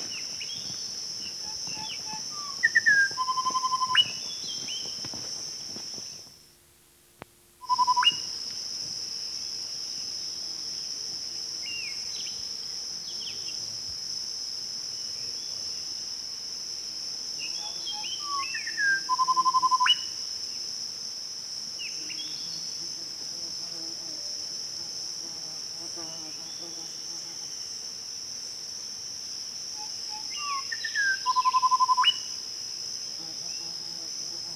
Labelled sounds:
Rufous-and-white Wren (Thryophilus rufalbus)
- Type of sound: song